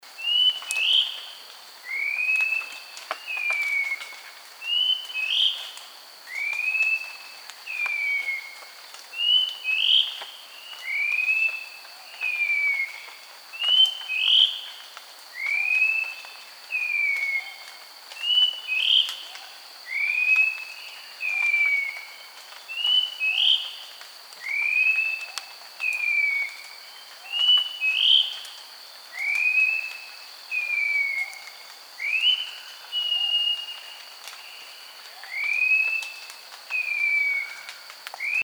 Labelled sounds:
Great Shortwing (Heinrichia calligyna)
- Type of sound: song
- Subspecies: calligyna
- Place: Sulawesi, Lore Lindu, mid levels, Anaso Trail, North Lore, Poso, Indonesia
- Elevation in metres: 1800
- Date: 2014-08-15 08:15